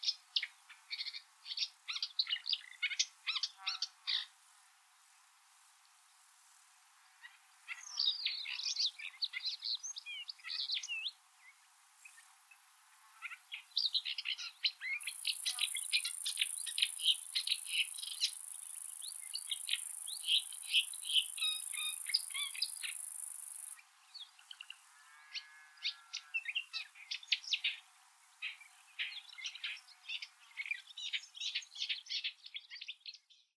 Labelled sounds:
Marsh Warbler (Acrocephalus palustris)
- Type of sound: song